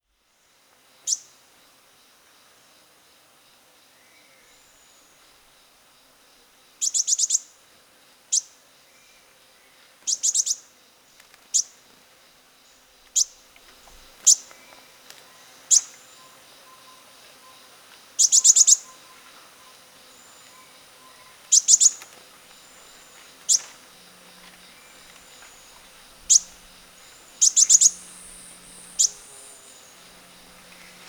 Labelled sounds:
Black-throated Sunbird (Aethopyga saturata)
- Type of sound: call
- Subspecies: wrayi
- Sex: male
- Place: Telecom loop. Fraser's Hill (Bukit Fraser), Pahang, Malaysia
- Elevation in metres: 1300
- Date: 2017-01-20 10:27